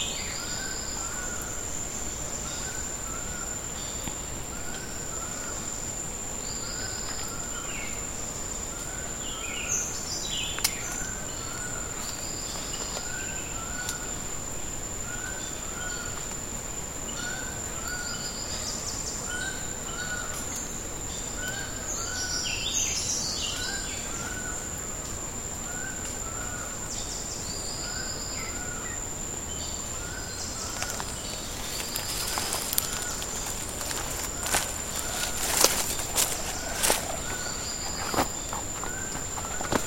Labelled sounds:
Laughing Falcon (Herpetotheres cachinnans)
- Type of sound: call